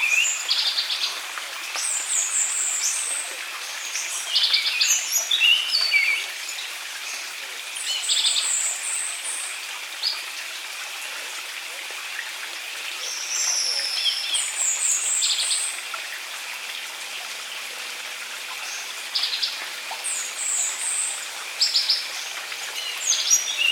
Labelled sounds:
Orange-billed Sparrow (Arremon aurantiirostris)
- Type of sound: song